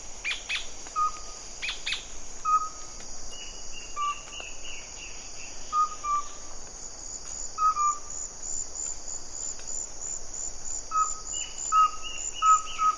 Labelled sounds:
Rusty-belted Tapaculo (Liosceles thoracicus)